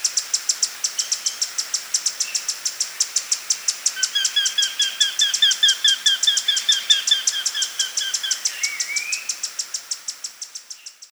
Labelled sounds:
Rufous-thighed Hawk (Accipiter erythronemius)
- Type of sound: song